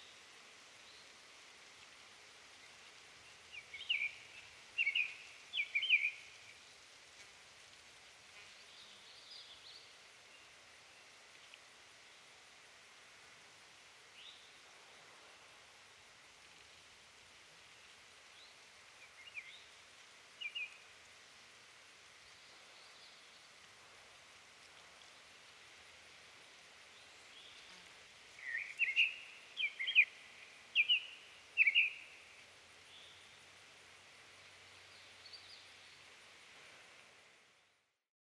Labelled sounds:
Summer Tanager (Piranga rubra)
- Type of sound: song